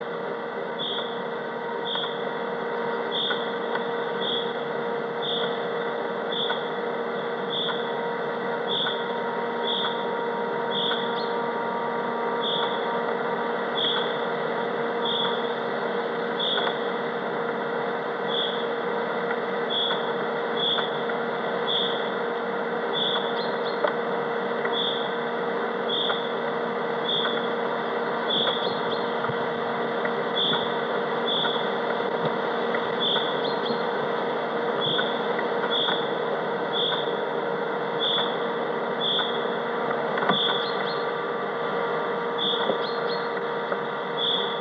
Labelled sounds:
Common Chaffinch (Fringilla coelebs)
- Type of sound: call
- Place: Sosnovka, Russian Federation
- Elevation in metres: 100
- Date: 1991-06-15
- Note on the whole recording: Old record on Cassette Player